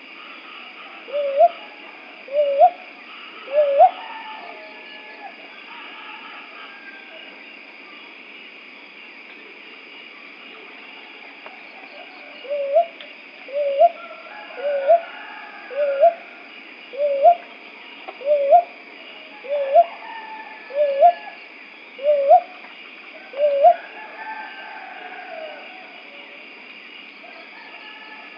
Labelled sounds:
Brown Hawk-Owl (Ninox scutulata)
- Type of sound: song